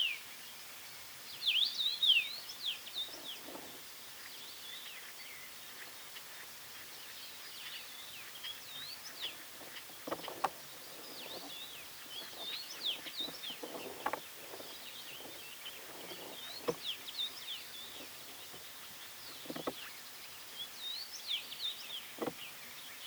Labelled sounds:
Common Rosefinch (Carpodacus erythrinus)
- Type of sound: song